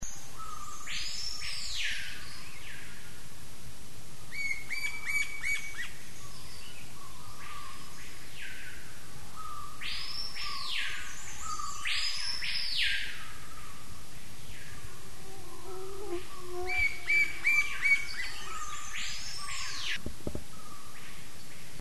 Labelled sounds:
Cream-colored Woodpecker (Celeus flavus)
- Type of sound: song
- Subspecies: subflavus
- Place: Sooretama, Espírito Santo, Brazil
- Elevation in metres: 60
- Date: 2015-07-23 09:17